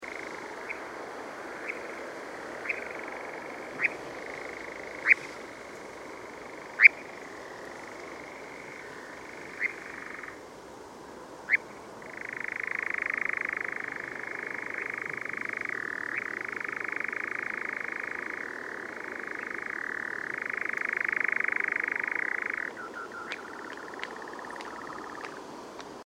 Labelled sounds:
European Nightjar (Caprimulgus europaeus)
- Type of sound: call
- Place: Surrey Heath District (near Chobham), Surrey, England, United Kingdom
- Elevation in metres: 60
- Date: 2017-07-19 22:00